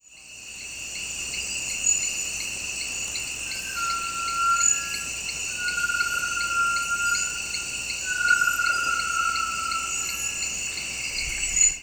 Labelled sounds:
Great Tinamou (Tinamus major)
- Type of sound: song
- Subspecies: major
- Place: Kabalebo, Suriname
- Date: 2023-02-23 19:00